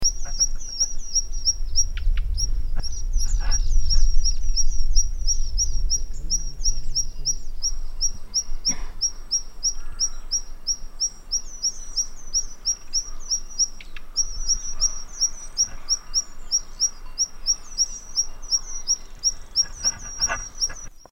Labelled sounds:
Rufous-gorgeted Flycatcher (Ficedula strophiata)
- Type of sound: call
- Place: Mandala Pass, Arunachal Pradesh, India
- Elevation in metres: 1700
- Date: 2011-04-17 07:00